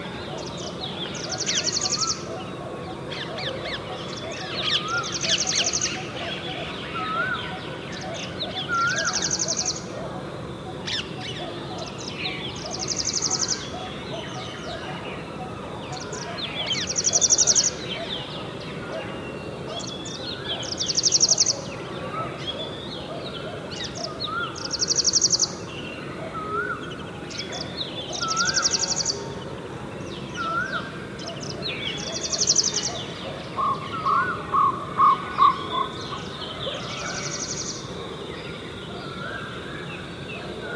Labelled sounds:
Grey-breasted Prinia (Prinia hodgsonii)
- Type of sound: song